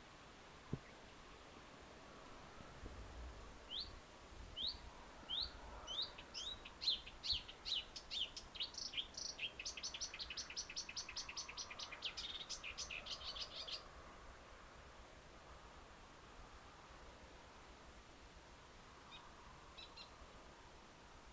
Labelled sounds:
Marsh Warbler (Acrocephalus palustris)
- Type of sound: song